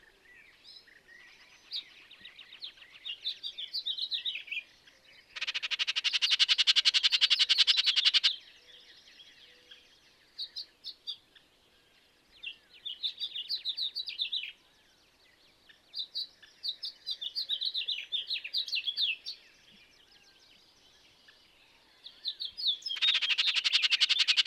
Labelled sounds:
Bullock's Oriole (Icterus bullockii)